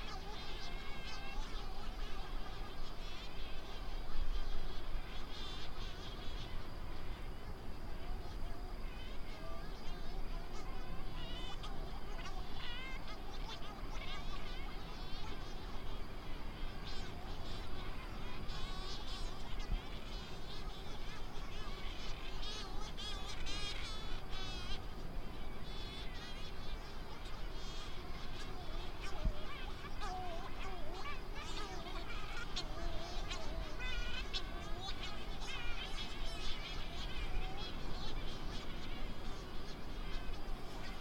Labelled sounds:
Cory's Shearwater (Calonectris borealis)
- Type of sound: flight call